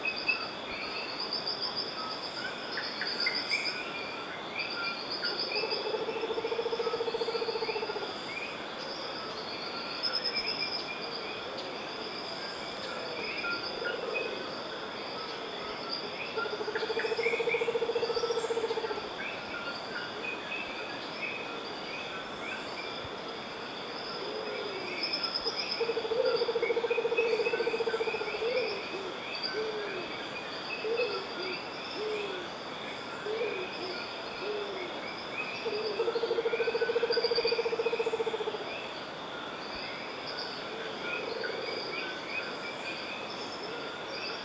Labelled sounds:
Puerto Rican Owl (Gymnasio nudipes)
- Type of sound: song